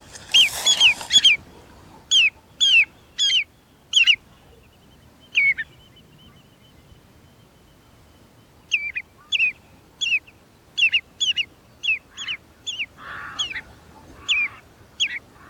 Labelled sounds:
Common Redshank (Tringa totanus)
- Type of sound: alarm call
- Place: Diaccia Botrona marsh, Castiglione della Pescaia, Italy
- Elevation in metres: 0
- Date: 2006-10-28 07:00